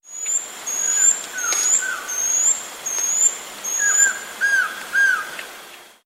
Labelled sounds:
Moustached Puffbird (Malacoptila mystacalis)
- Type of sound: song
- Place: PRN Barbas-Bremen // Circuito Turistico Sur Oriente, Pereira, Risaralda, Colombia
- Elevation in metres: 2000
- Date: 2019-03-15 08:30